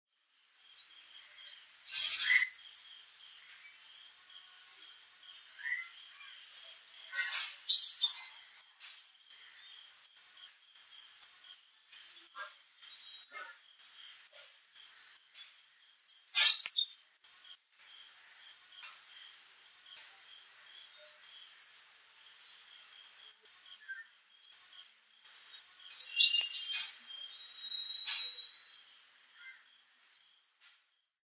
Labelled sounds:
Cinereous Tit (Parus cinereus)
- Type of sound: call
- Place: Chelamattom part, Ernakulam, Kerala, India
- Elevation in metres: 20
- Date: 2015-08-05 16:30